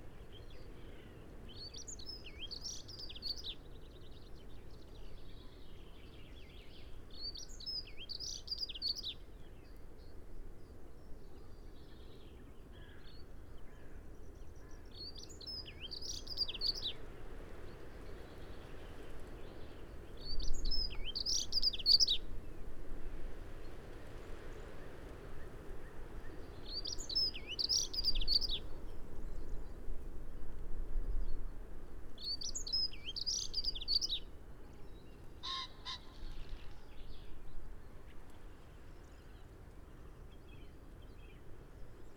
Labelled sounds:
Dunnock (Prunella modularis)
- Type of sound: song